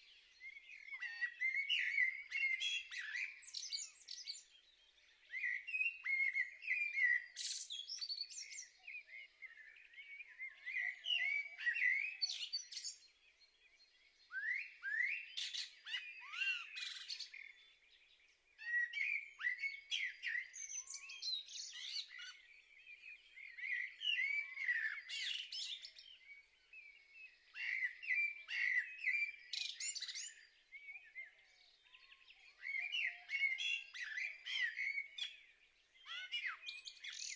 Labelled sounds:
Common Blackbird (Turdus merula)